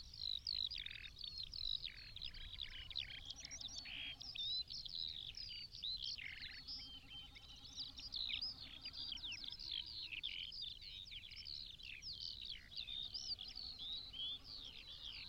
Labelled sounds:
Common Snipe (Gallinago gallinago)